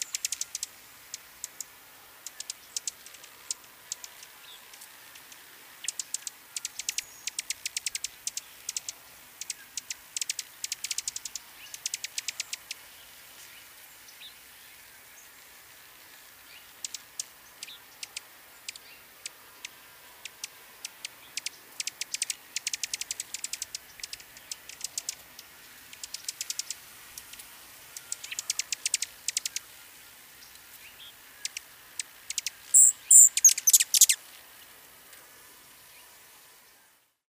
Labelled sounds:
Allen's Hummingbird (Selasphorus sasin)
- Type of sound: flight call